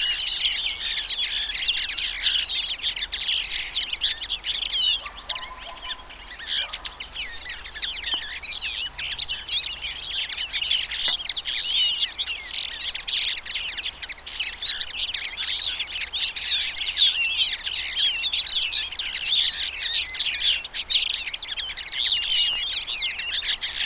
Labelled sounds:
Common Linnet (Linaria cannabina)
- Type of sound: subsong